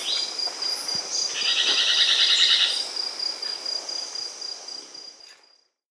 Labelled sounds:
Golden-olive Woodpecker (Colaptes rubiginosus)
- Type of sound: call
- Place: RNA Arrierito Antioqueño, Anorí, Antioquia, Colombia
- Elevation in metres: 1800
- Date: 2020-03-11 10:00
- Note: 90% likely this species